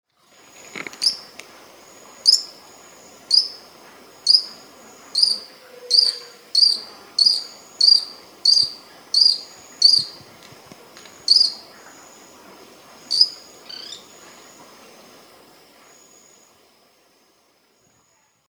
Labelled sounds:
Black-capped Pygmy Tyrant (Myiornis atricapillus)
- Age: adult
- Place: Rio Celeste, Costa Rica
- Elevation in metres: 750
- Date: 2022-10-29 11:30